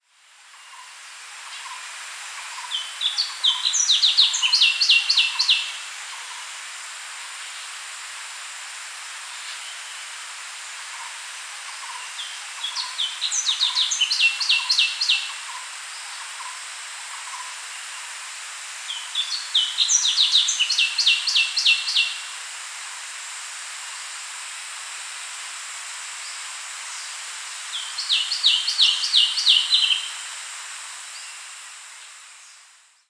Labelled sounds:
Orange-bellied Leafbird (Chloropsis hardwickii)
- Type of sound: song
- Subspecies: malayana
- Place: Genting Highlands, Bentong, Selangor, Malaysia
- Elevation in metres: 1700
- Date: 2018-07-28 11:30